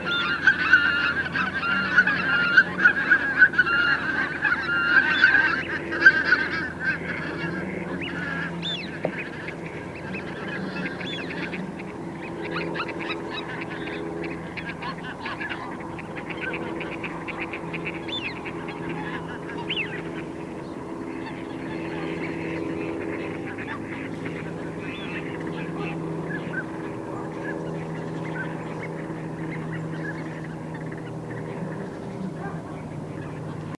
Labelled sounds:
Northern Pintail (Anas acuta)